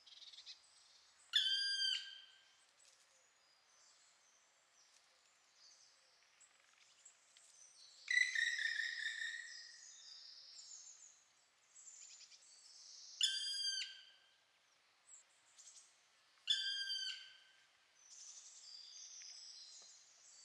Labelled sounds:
Black Woodpecker (Dryocopus martius)
- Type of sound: call
- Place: Chassey, Côte-d'Or, Bourgogne-Franche-Comté, France
- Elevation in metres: 340
- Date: 2023-08-10 07:30
- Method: in the hand